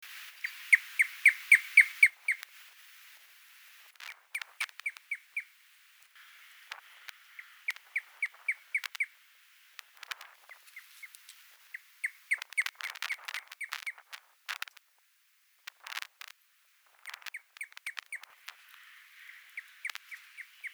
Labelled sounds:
Sandy Gallito (Teledromas fuscus)
- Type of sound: call
- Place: Highway 40 on way north to Cafayate, Argentina
- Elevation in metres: 1700
- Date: 2017-09-15 17:00
- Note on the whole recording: Recording of Sandy Gallito in dry habitat about 150 meters east of highway 40. Some wind noise and highway noise